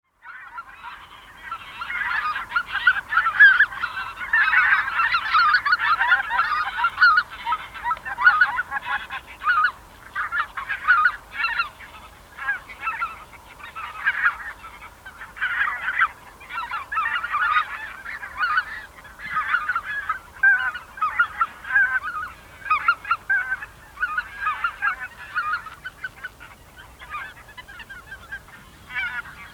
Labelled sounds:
Greater White-fronted Goose (Anser albifrons)
- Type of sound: call
- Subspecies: albifrons
- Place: Troldkær, Råbjerg, Frederikshavn Municipality, North Denmark Region, Denmark
- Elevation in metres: 20
- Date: 2022-03-03 15:00